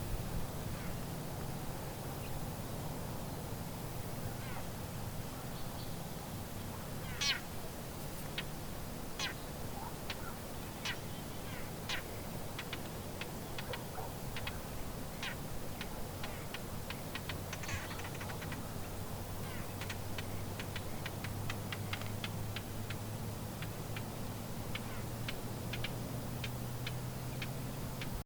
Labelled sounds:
Yellow-breasted Chat (Icteria virens)